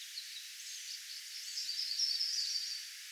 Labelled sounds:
Myrtle Warbler (Setophaga coronata)
- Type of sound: song
- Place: South Carolina Botanical Gardens, United States
- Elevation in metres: 220
- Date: 2016-04-24 09:00
- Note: High pass filter used to remove background noise. Heard from wooded riparian corridor with dense undergrowth